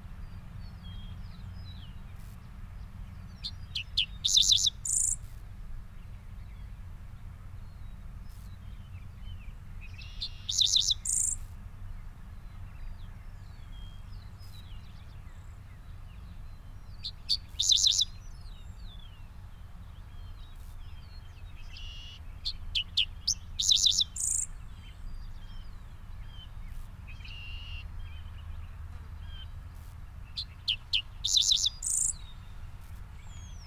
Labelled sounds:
Dickcissel (Spiza americana)
- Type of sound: song